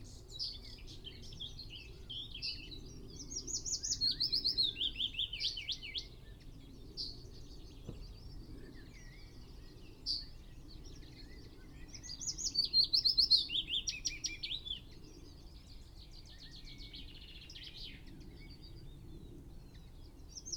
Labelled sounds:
Willow Warbler (Phylloscopus trochilus)
- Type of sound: song